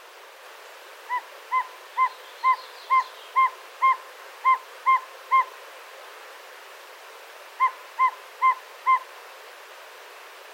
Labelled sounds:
Mountain Pygmy Owl (Glaucidium gnoma)
- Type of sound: song
- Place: Huachuca Canyon, Ft Huachuca, Arizona, United States
- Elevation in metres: 1700
- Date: 2015-03-24 08:00